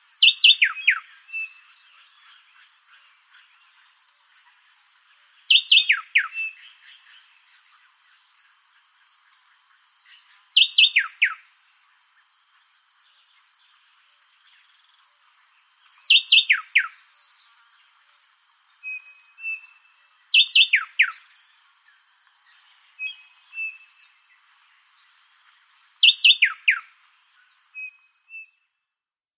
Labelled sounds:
Long-billed Wren (Cantorchilus longirostris)
- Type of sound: call